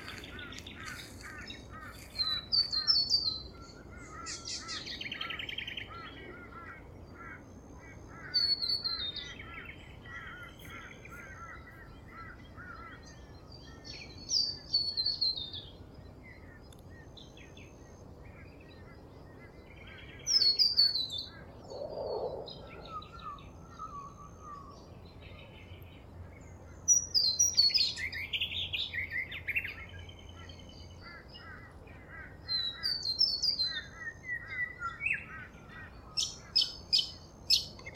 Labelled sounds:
Scarlet Myzomela (Myzomela sanguinolenta)
- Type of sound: song